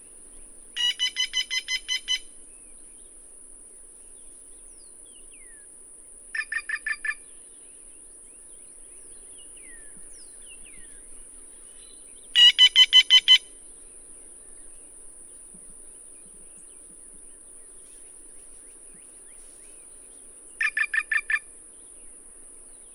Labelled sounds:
Green Jay (Cyanocorax luxuosus)
- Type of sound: call